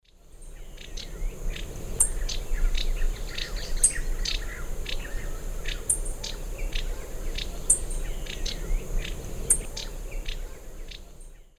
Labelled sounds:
Black-capped Sparrow (Arremon abeillei)
- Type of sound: call
- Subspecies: abeillei
- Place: Manabí: N of Río Ayampe, Ecuador
- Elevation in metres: 10